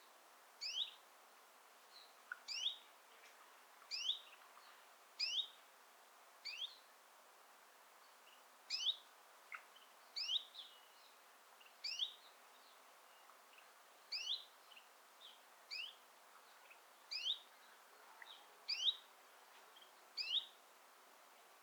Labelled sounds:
Common Chiffchaff (Phylloscopus collybita)
- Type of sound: call
- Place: Gmina Milicz, milicki, Województwo dolnośląskie, Poland
- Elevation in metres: 100
- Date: 2020-09-16 07:05